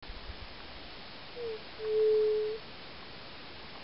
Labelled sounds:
White-tipped Dove (Leptotila verreauxi)
- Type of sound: song
- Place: Estância Santa Maria - Jaguarão, Rio Grande do Sul, Brazil
- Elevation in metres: 25
- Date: 2006-09-16 14:29